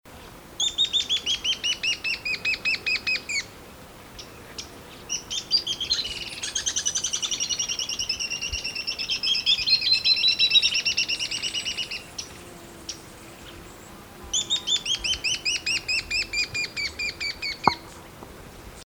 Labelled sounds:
Black-crested Tit-Tyrant (Anairetes nigrocristatus)
- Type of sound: song
- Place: Bosque Cachil, Peru
- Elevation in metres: 2500
- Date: 2010-07-20 07:20